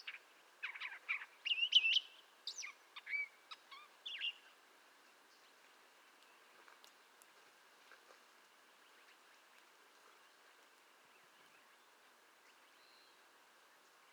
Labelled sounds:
Curve-billed Thrasher (Toxostoma curvirostre)